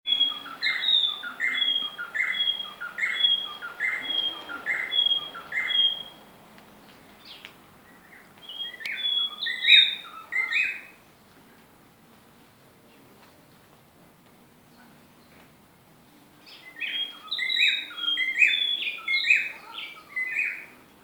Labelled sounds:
White-browed Robin-Chat (Cossypha heuglini)
- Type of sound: call
- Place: Mbombela (near Nelspruit), Ehlanzeni, Mpumalanga, South Africa
- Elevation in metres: 750
- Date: 2013-07-07 17:30
- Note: Silhouette of small bird seen, approx 9cm in height